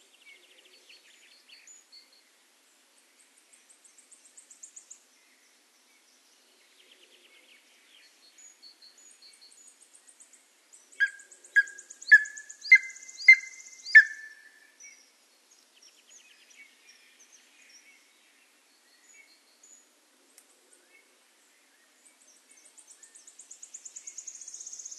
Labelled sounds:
Greater Spotted Eagle (Clanga clanga)
- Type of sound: call